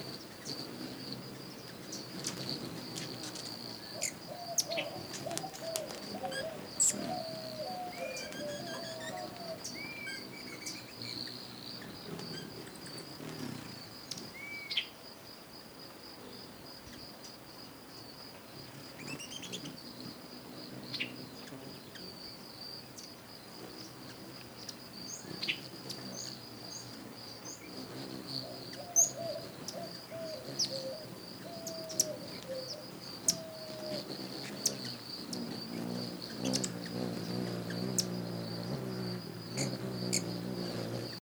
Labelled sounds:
Berylline Hummingbird (Saucerottia beryllina)